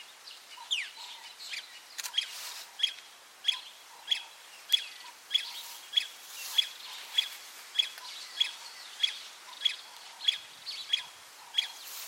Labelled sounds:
Lesser Honeyguide (Indicator minor)
- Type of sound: call
- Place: Grahamstown, Western District, Eastern Cape, South Africa
- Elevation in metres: 480
- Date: 2016-09-07 09:30
- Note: Bird seen calling from a tree in a farmyard in late winter/early spring